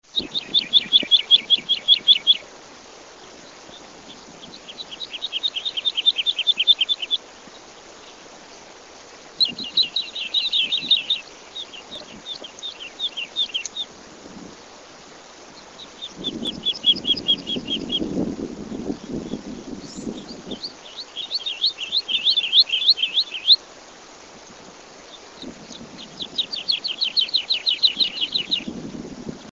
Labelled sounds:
Woodlark (Lullula arborea)
- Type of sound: song
- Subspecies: arborea
- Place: La Montagne Noir, La Liviniere, France
- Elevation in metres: 230
- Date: 2008-05-19
- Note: Song given in flight